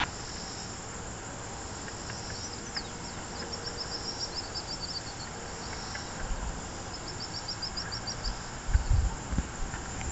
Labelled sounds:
Solitary Sandpiper (Tringa solitaria)
- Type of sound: call
- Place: Clinton, Anderson County, Tennessee, United States
- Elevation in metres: 260
- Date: 2015-08-18 17:00
- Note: This was recorded several years ago at a small pond at the edge of a field. I need ID help with two vocalizations. The first is the rapid, repeating "peep" at ~ 5Khz. I associated that, originally, with two Solitary Sandpipers that were present. Could this be the "Trill" that Pieplow shows in his book? The second is the lower-pitch, sharp, guttural note that repeats five times between ~0:2 through 0:3.5, and at several other places in the recording. Thanks